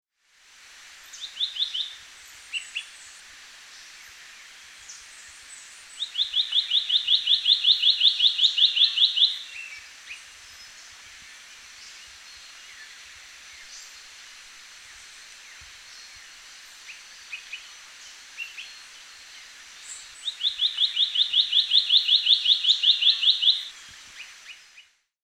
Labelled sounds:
Scrub Greenlet (Hylophilus flavipes)
- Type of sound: song
- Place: RNA El Paujil, Santander, Colombia
- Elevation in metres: 310
- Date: 2011-02-03 08:30